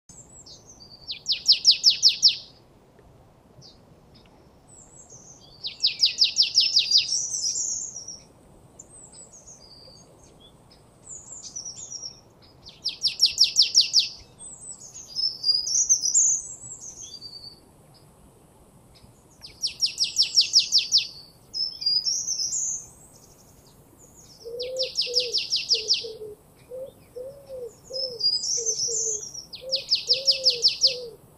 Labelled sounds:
Marsh Tit (Poecile palustris)
- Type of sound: song
- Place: Brandenburg (near Königs Wusterhausen), Brandenburg, Germany
- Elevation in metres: 40
- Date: 2018-02-19 07:24